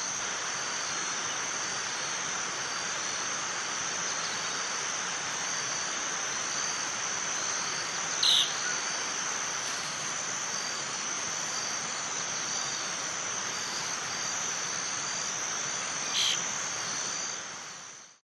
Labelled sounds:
Mottle-backed Elaenia (Elaenia gigas)
- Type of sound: call